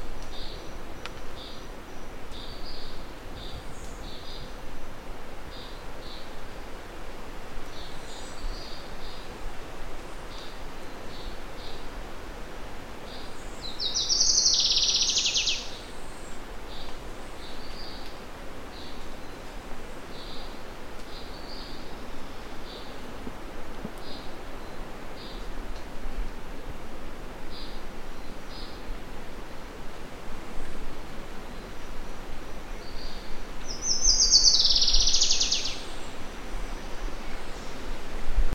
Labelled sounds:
Adelaide's Warbler (Setophaga adelaidae)
- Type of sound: song